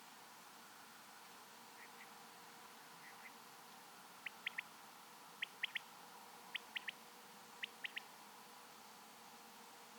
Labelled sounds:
Common Quail (Coturnix coturnix)
- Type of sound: nocturnal flight call
- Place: Panazol, Haute-Vienne, Nouvelle-Aquitaine, France
- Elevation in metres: 300
- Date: 2020-05-22 02:52